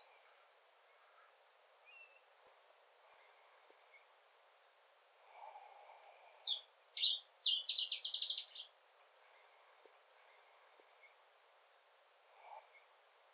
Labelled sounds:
Cetti's Warbler (Cettia cetti)
- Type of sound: song